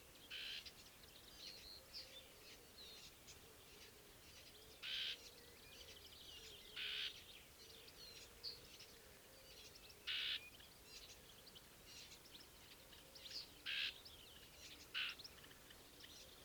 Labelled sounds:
Common Whitethroat (Curruca communis)
- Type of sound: call